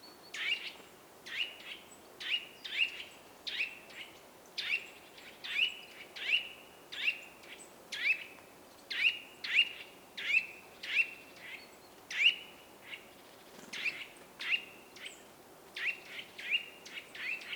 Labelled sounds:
Eurasian Nuthatch (Sitta europaea)